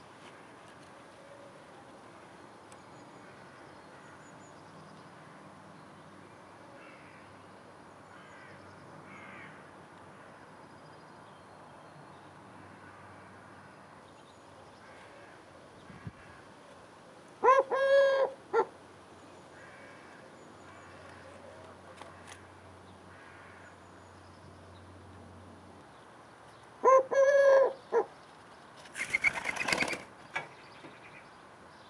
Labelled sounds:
Eurasian Collared Dove (Streptopelia decaocto)